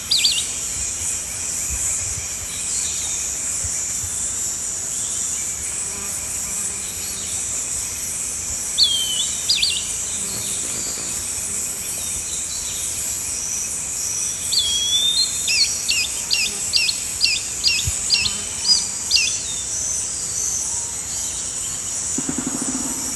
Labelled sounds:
Rusty-margined Flycatcher (Myiozetetes cayanensis)